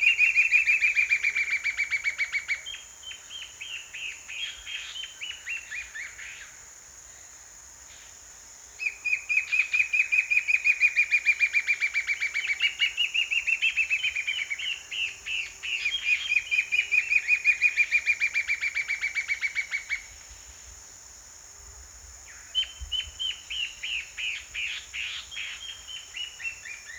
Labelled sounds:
Black-tailed Antbird (Myrmoborus melanurus)
- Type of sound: song